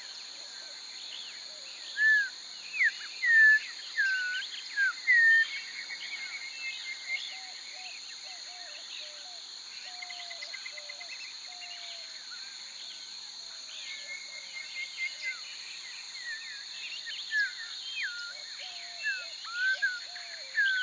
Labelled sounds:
Audubon's Oriole (Icterus graduacauda)